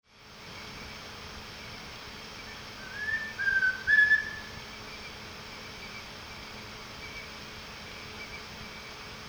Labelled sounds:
Chestnut-crowned Antpitta (Grallaria ruficapilla)
- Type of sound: song
- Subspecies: nigrolineata
- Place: PN Sierra Nevada (La Mucuy), Merida, Venezuela
- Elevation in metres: 2330
- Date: 2000-02-19